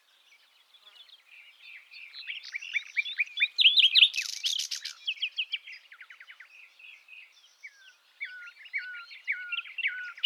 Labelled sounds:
Common Nightingale (Luscinia megarhynchos)
- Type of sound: song